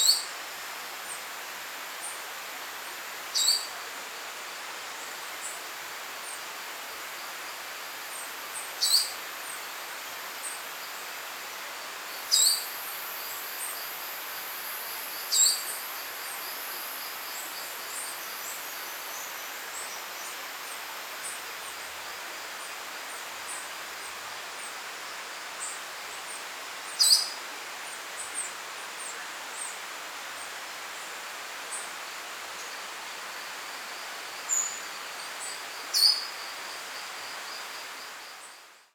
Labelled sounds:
Plain-brown Woodcreeper (Dendrocincla fuliginosa)
- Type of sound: call